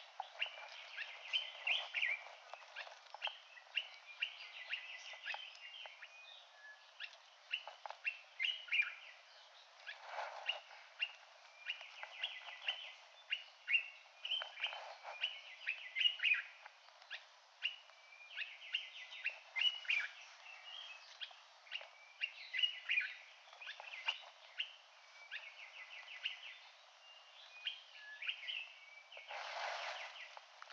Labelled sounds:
Dark-capped Bulbul (Pycnonotus tricolor)
- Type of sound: call